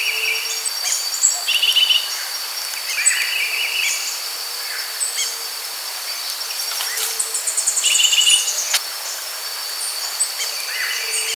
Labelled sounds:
Green-chinned Euphonia (Euphonia chalybea)